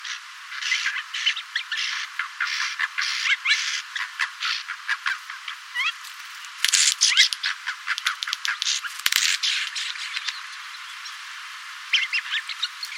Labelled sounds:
Siberian Jay (Perisoreus infaustus)
- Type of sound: song
- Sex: male
- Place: Karasjok kommune, Finnmark, Norway
- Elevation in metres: 220
- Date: 2008-07-03 12:00